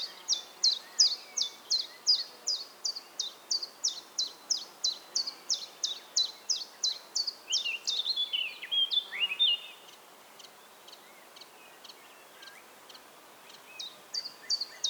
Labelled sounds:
Common Chiffchaff (Phylloscopus collybita)
- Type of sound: song